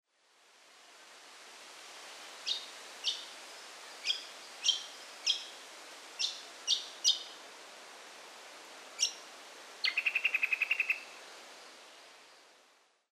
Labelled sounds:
Brown Honeyeater (Lichmera indistincta)
- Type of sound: song
- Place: Hasties Swamp National Park, Queensland, Australia
- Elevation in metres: 750
- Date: 2015-08-19 11:00
- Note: Singing from tree